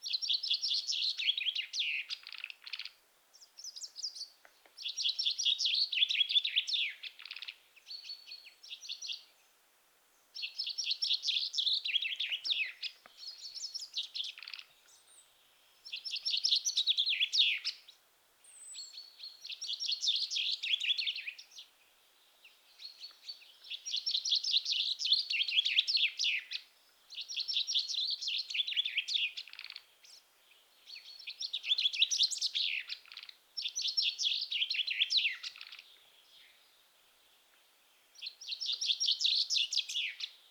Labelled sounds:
Common Chaffinch (Fringilla coelebs)
- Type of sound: song